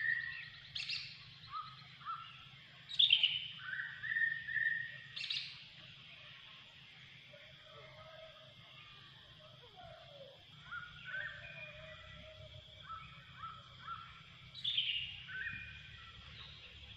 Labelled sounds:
Rüppell's Robin-Chat (Cossypha semirufa)